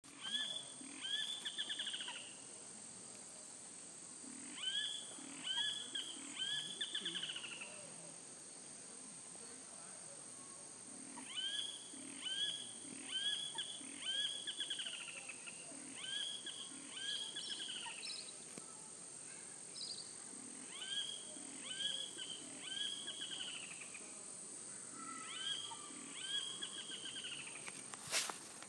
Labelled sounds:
Blackish Rail (Pardirallus nigricans)
- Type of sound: song
- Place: Cotia, Cotia, São Paulo, Brazil
- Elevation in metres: 900
- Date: 2016-07-18 08:00